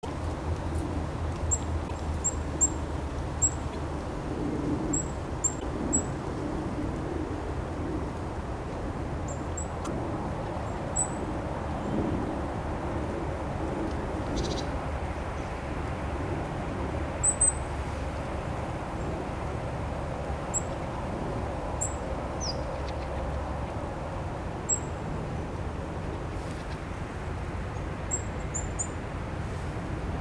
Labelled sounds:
Willow Tit (Poecile montanus)
- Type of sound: call
- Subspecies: borealis
- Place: Cheboksary, gorod Cheboksary, Республика Чувашская - Чувашия, Russian Federation
- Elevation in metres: 190
- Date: 2013-10-17 15:00